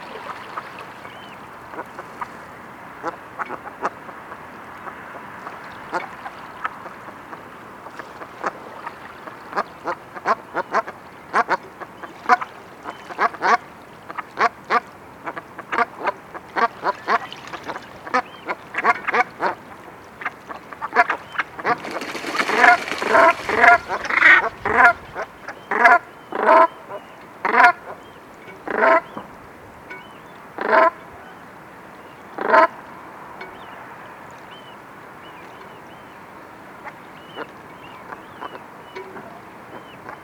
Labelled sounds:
Brant Goose (Branta bernicla)